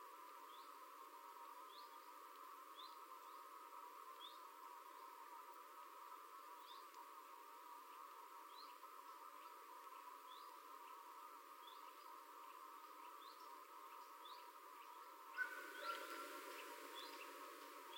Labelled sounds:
Eurasian Blackcap (Sylvia atricapilla)